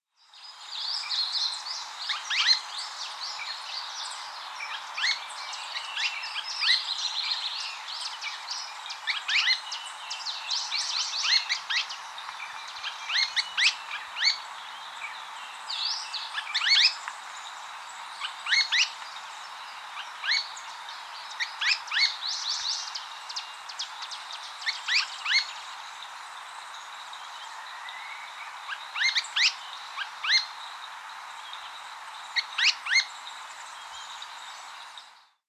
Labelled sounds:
Azara's Spinetail (Synallaxis azarae)
- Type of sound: song
- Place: Abra Patricia road, San Martín, Peru
- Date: 2007-12-29 06:30
- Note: ID certainty 100%. (Archiv. tape 523 side A track 68 seq. A)